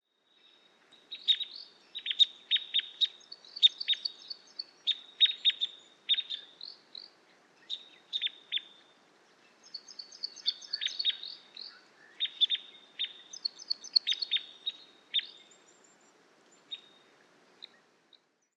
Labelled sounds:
Parrot Crossbill (Loxia pytyopsittacus)
- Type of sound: flight call, song
- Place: Stor-Bränntjärnmyran, Vindeln Municipality, Västerbottens län, Sweden
- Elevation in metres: 220
- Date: 2023-09-26 08:00
- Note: SNR 56dB (ISO/ITU). Call type N21